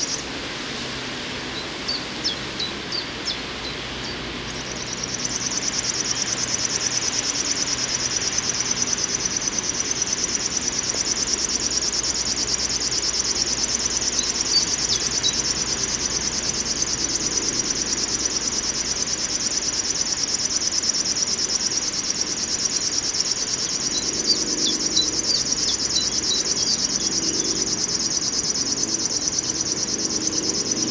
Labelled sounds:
River Warbler (Locustella fluviatilis)
- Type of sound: song